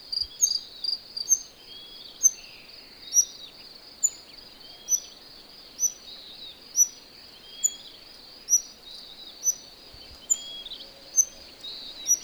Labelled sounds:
Blue-throated Mountaingem (Lampornis clemenciae)
- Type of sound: song